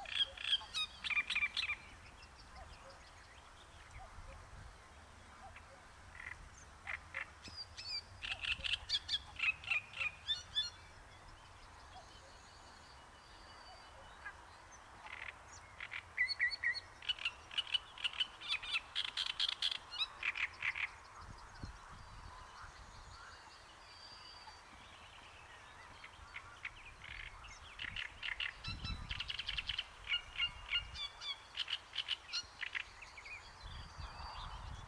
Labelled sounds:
Great Reed Warbler (Acrocephalus arundinaceus)
- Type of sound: song